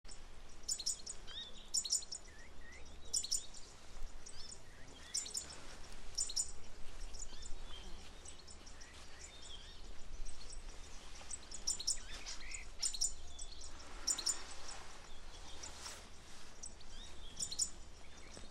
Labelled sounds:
Lesser Violetear (Colibri cyanotus)
- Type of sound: song
- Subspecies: crissalis
- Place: Huánuco: Paty Trail, Peru
- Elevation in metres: 2300
- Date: 2016-08-06 10:30